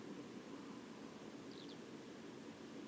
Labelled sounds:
Eurasian Skylark (Alauda arvensis)
- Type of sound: nocturnal flight call
- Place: Goeree-Overflakkee (near Ooltgensplaat), Goeree-Overflakkee, Zuid-Holland, Netherlands
- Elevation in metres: 0
- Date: 2021-08-03 02:22